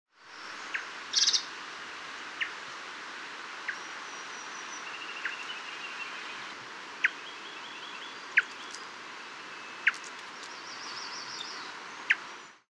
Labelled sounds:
Varied Thrush (Ixoreus naevius)
- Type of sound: call
- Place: Exit Glacier road, Seward, Kenai Peninsula Borough, Alaska, United States
- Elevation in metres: 70
- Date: 2016-06-04 18:00